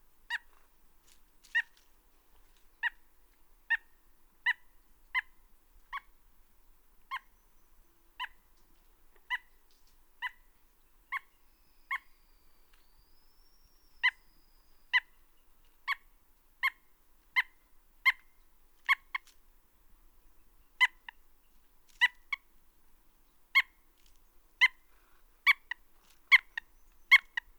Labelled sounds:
Junin Tapaculo (Scytalopus gettyae)
- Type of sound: call